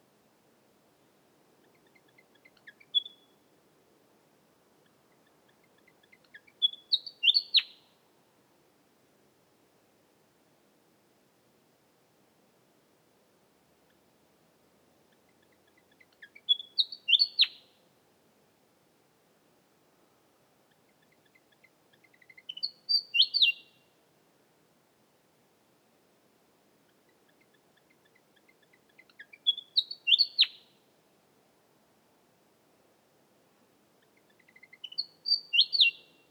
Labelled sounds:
Willie Wagtail (Rhipidura leucophrys)
- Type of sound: song